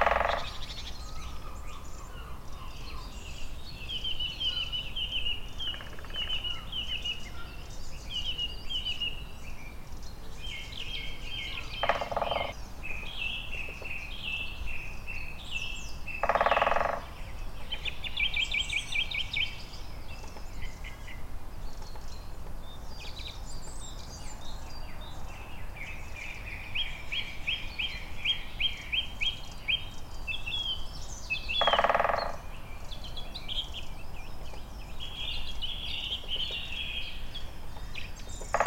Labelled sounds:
Great Spotted Woodpecker (Dendrocopos major)
- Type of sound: drumming